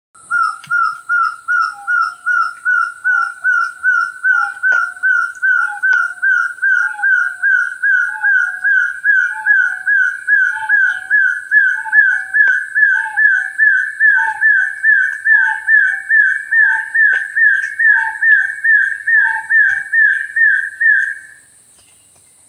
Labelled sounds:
Chestnut-bellied Partridge (Arborophila javanica)
- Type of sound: duet
- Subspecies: lawuana
- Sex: female, male
- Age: adult
- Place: Kecamatan Bumiaji, Kota Batu, Jawa Timur, Indonesia
- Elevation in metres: 1600
- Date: 2021-07-01 09:16